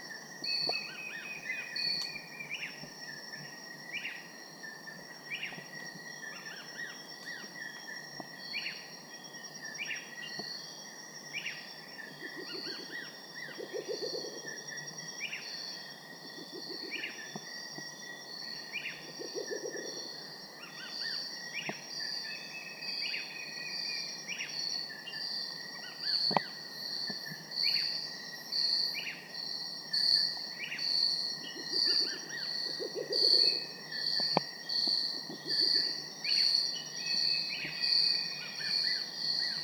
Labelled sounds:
Tawny-browed Owl (Pulsatrix koeniswaldiana)